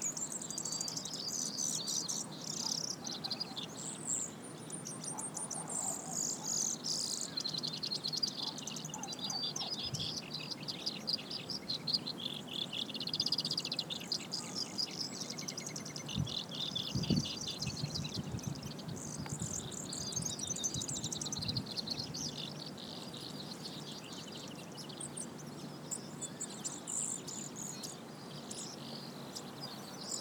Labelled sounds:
Brewer's Sparrow (Spizella breweri)
- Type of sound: song